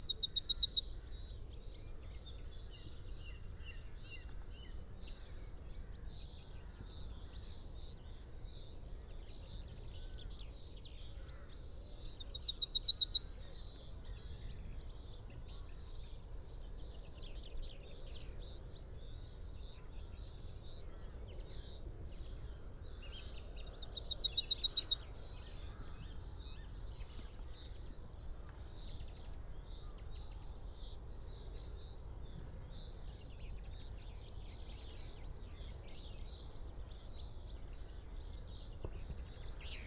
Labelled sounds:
Yellowhammer (Emberiza citrinella)
- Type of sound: song
- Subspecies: citrinella
- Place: Ryedale District (near West Heslerton), North Yorkshire, England, United Kingdom
- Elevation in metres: 170
- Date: 2018-03-14 06:37